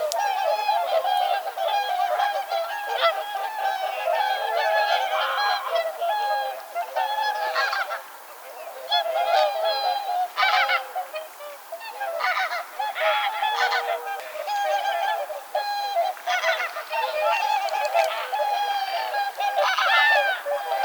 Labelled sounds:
Whooper Swan (Cygnus cygnus)